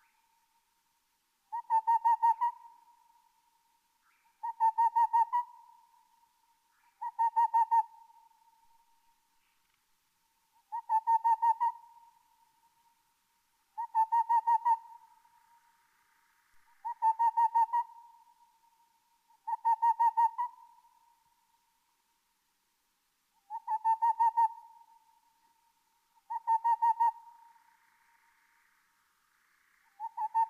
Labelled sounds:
Boreal Owl (Aegolius funereus)
- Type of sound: song